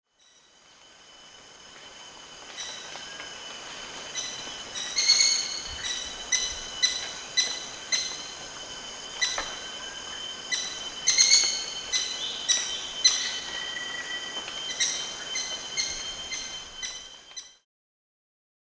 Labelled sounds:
Maroon Woodpecker (Blythipicus rubiginosus)
- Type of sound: call
- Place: Danum Valley, Sabah, Borneo, Malaysia
- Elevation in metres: 240